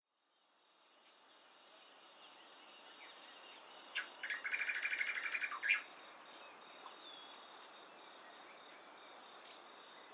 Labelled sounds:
Lesser Swamp Warbler (Acrocephalus gracilirostris)
- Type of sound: song
- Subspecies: parvus
- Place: Nyarutarama Lake, Kigali City, Rwanda
- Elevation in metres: 1400
- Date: 2023-07-23 08:00